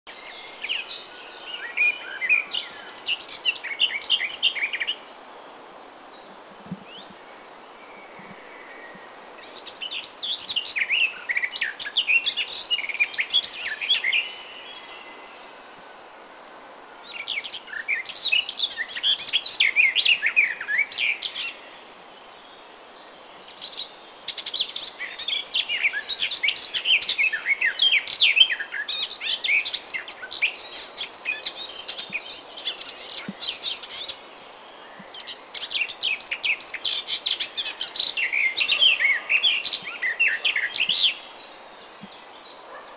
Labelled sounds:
Garden Warbler (Sylvia borin)
- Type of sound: song
- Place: Viersel, Antwerp, Flanders, Belgium
- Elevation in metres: 10
- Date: 2010-05-15 08:00